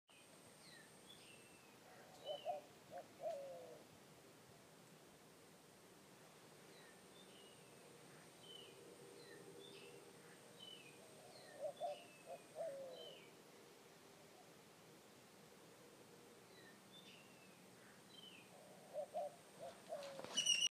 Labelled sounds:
Orange Oriole (Icterus auratus)
- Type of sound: song
- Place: Caye Caulker, Belize
- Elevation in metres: 0
- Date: 2015-04-06 13:00